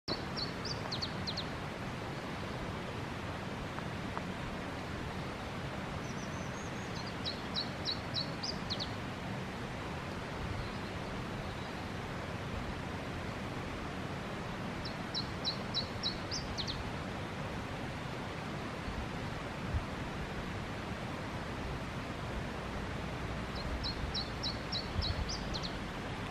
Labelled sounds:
Iberian Chiffchaff (Phylloscopus ibericus)
- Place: Debabarrena (near Mendaro), Gipuzkoa, Euskadi, Spain
- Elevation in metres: 50
- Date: 2021-04-16 11:30
- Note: Bosque de ribera